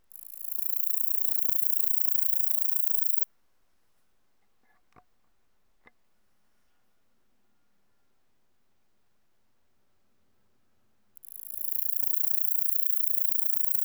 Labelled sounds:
Lesser Predatory Bush-cricket (Saga campbelli)
- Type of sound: calling song
- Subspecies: gracilis
- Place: Histria, Romania
- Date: 2013-07-17